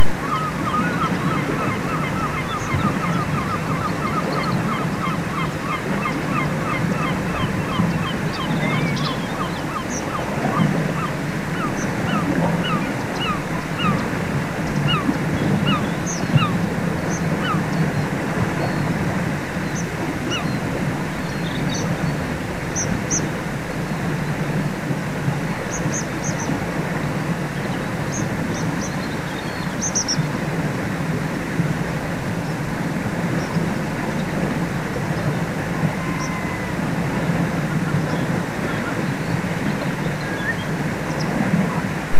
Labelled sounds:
Tree Pipit (Anthus trivialis)
- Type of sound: flight call, nocturnal flight call
- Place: Ireland (near Ballyvoge), Cork, County Cork, Ireland
- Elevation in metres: 50
- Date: 2021-08-23 07:30